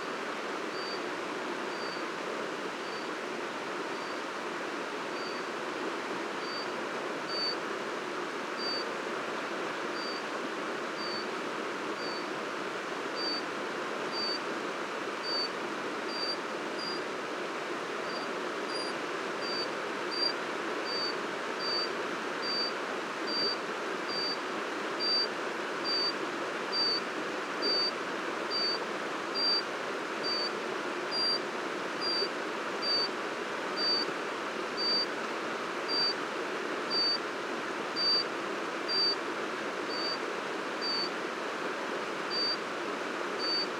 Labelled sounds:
Plumbeous Water Redstart (Phoenicurus fuliginosus)
- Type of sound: call